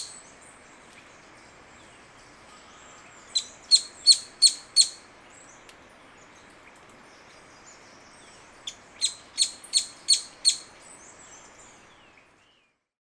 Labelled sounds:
Streak-capped Treehunter (Thripadectes virgaticeps)
- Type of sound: song